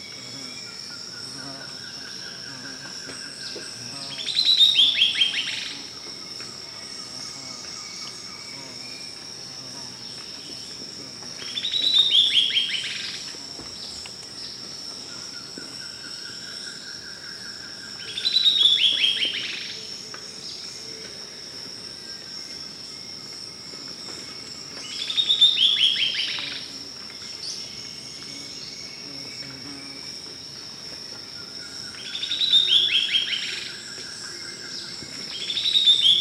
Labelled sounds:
Black-tailed Leaftosser (Sclerurus caudacutus)